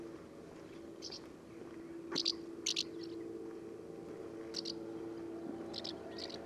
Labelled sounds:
Common House Martin (Delichon urbicum)
- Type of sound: flight call
- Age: adult
- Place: Arrondissement d'Avranches (near Genêts), Manche, Normandie, France
- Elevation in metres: 10
- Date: 2023-05-11 18:05